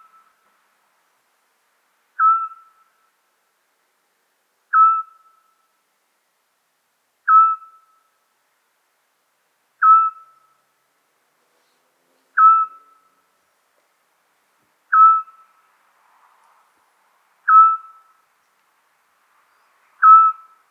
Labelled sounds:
Eurasian Scops Owl (Otus scops)
- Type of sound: song